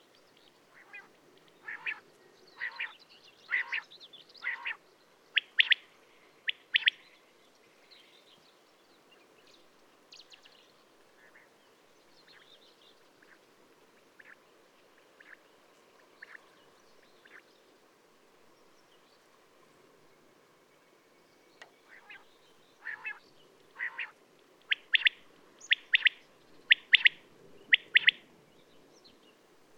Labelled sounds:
Common Quail (Coturnix coturnix)
- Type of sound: advertising call
- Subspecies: coturnix
- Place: Blagadarnoe, Kazakhstan
- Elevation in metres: 1078
- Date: 2011-05-23 20:18
- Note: part 2